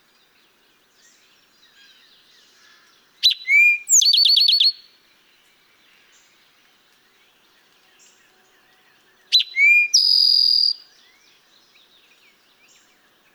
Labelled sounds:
Eastern Towhee (Pipilo erythrophthalmus)
- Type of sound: dawn song